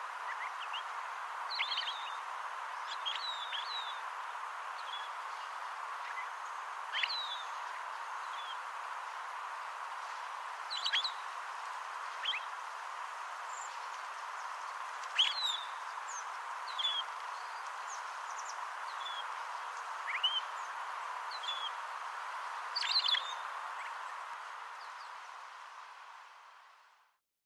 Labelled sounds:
Pine Grosbeak (Pinicola enucleator)